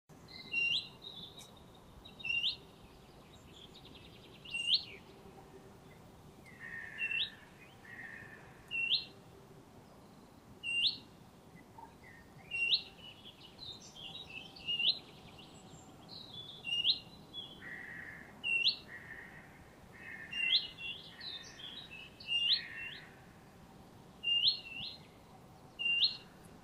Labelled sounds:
Willow Warbler (Phylloscopus trochilus)
- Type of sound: call
- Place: Oder-Spree (near Spreenhagen), Brandenburg, Germany
- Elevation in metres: 40
- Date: 2016-07-03 06:10